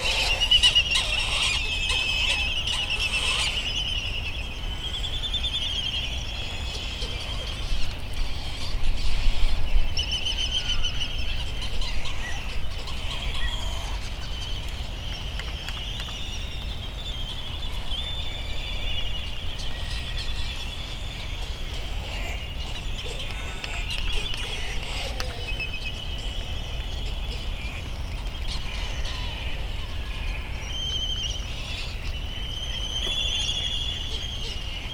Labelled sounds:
Laysan Albatross (Phoebastria immutabilis)